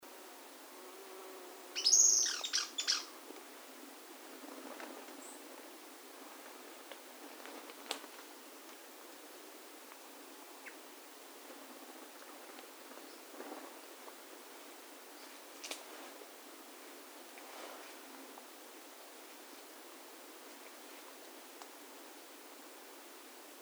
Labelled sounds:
Yellow-bellied Chat-Tyrant (Silvicultrix diadema)
- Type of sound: call
- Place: West slope Cerro Huicsacunga, Amazonas dept., Peru
- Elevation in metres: 2700
- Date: 2008-07-18 09:30